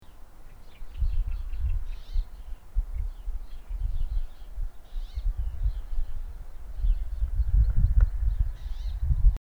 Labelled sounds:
Brambling (Fringilla montifringilla)
- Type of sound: call
- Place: Shop (near Virkie), Shetland Islands, Scotland, United Kingdom
- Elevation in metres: 20
- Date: 2020-04-16 19:00
- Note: Calls from bird roosting in garden: also Blackbird